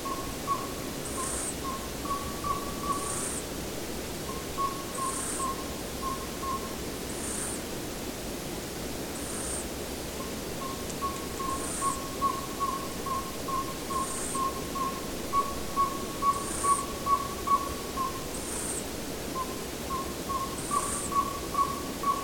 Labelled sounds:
Northern Saw-whet Owl (Aegolius acadicus)